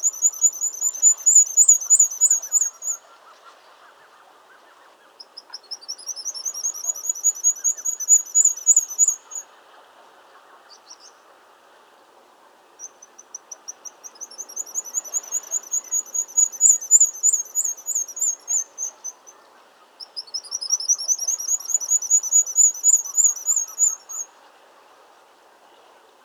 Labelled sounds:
Black Guillemot (Cepphus grylle)